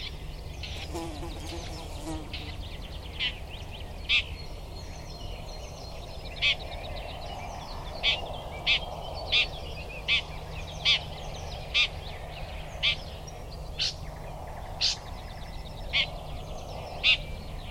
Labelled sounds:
Red-backed Shrike (Lanius collurio)